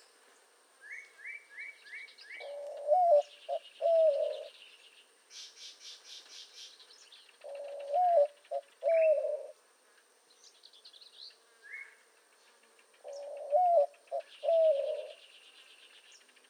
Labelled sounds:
White-winged Dove (Zenaida asiatica)
- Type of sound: song